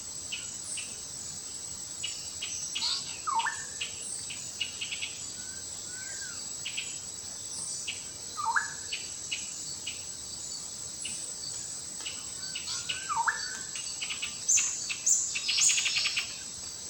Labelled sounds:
Fasciated Antshrike (Cymbilaimus lineatus)